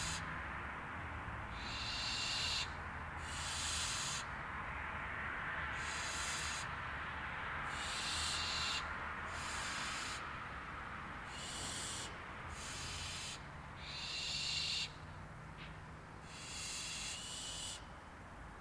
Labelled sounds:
Western Barn Owl (Tyto alba)